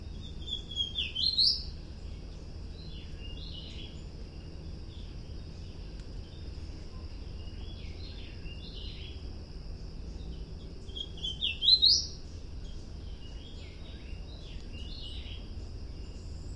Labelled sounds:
Golden-crowned Warbler (Basileuterus culicivorus)
- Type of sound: song
- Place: Cerro San Juan, Ixtaczoquitlan Veracruz., Mexico
- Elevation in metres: 1000
- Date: 2015-07-18 09:00